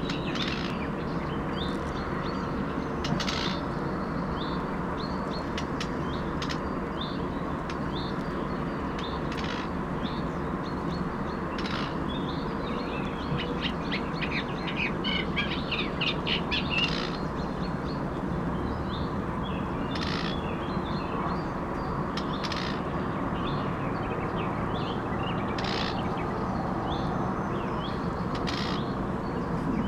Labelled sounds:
Eurasian Reed Warbler (Acrocephalus scirpaceus)